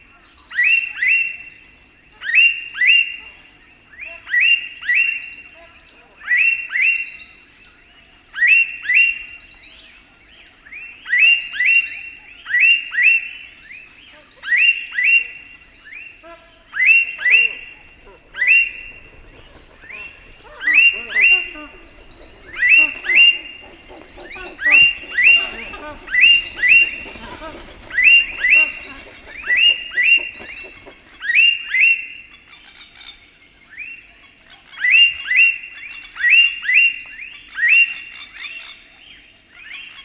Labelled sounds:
Blue-faced Honeyeater (Entomyzon cyanotis)
- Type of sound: song